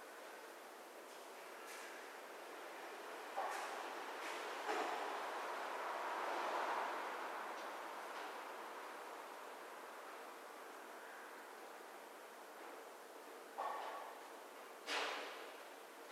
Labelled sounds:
Hooded Crow (Corvus cornix)